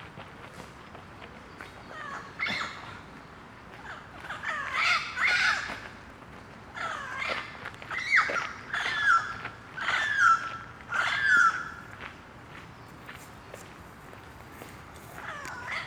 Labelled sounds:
Yellow-headed Amazon (Amazona oratrix)
- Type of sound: call